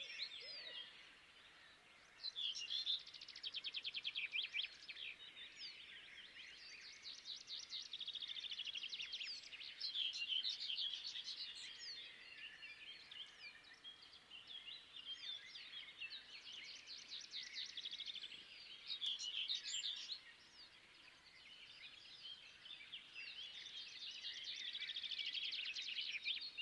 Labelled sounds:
Common Whitethroat (Curruca communis)